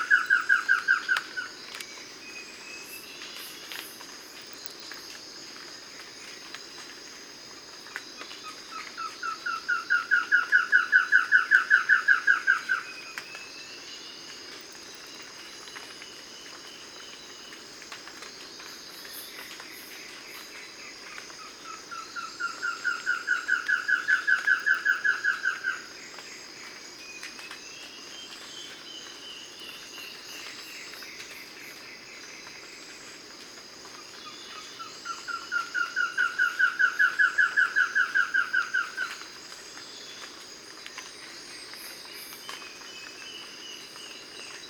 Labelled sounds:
Buff-throated Woodcreeper (Xiphorhynchus guttatus)